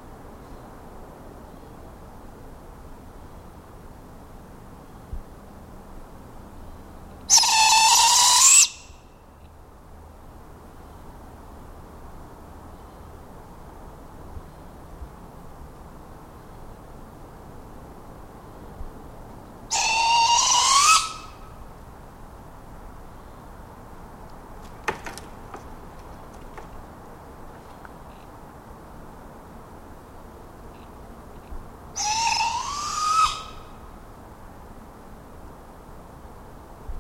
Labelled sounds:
Barred Owl (Strix varia)
- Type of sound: call